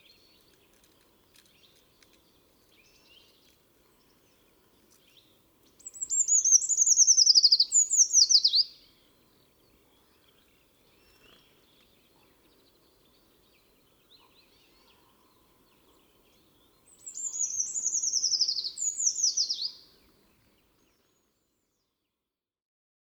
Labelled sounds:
Eurasian Treecreeper (Certhia familiaris)
- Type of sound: song